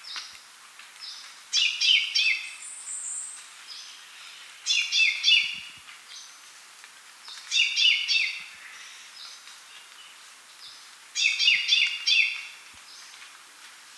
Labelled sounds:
Common Chaffinch (Fringilla coelebs)
- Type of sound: call